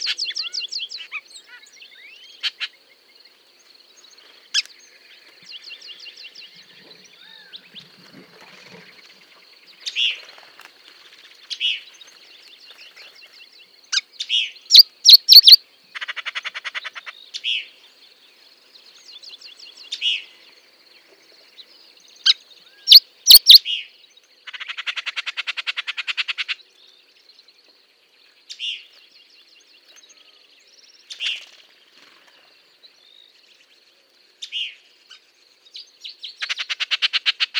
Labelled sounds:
Bullock's Oriole (Icterus bullockii)